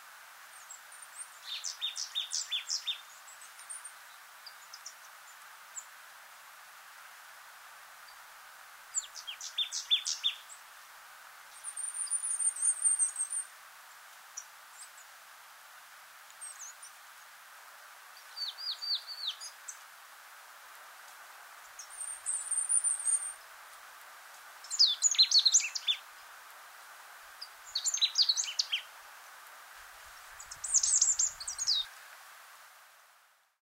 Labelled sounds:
Marsh Tit (Poecile palustris)
- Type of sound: call